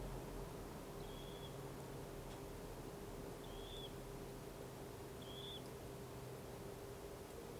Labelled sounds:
Dunlin (Calidris alpina)
- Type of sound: call, flight call, nocturnal flight call
- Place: Filey, North Yorkshire, England, United Kingdom
- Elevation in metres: 50